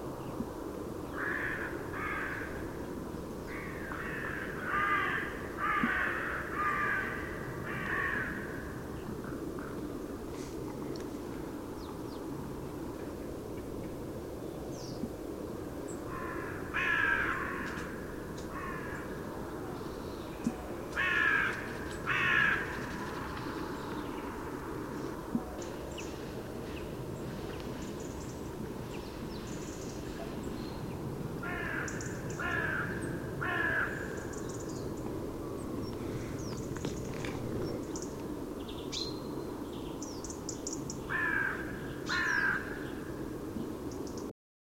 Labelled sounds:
Carrion Crow (Corvus corone)
- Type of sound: call